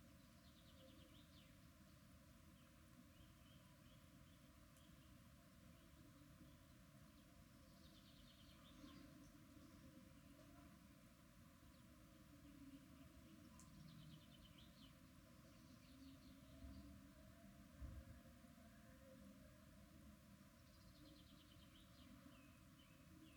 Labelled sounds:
Song Thrush (Turdus philomelos)